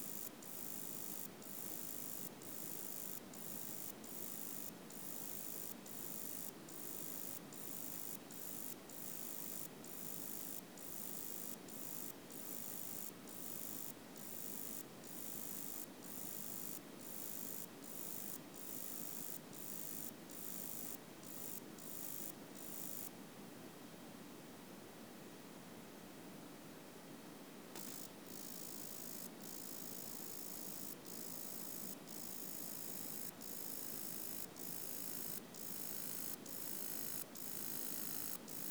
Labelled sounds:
Anelytra fastigata
- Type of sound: calling song